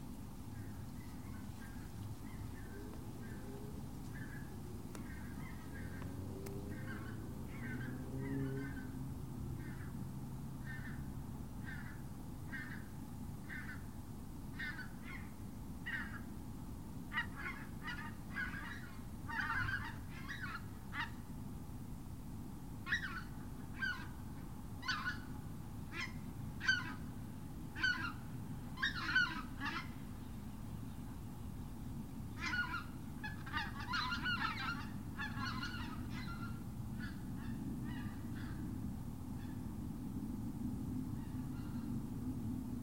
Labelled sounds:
Greater White-fronted Goose (Anser albifrons)
- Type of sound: nocturnal flight call
- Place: Amersfoort, Graaf Janlaan, Utrecht, Netherlands
- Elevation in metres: 10
- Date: 2018-10-28 22:00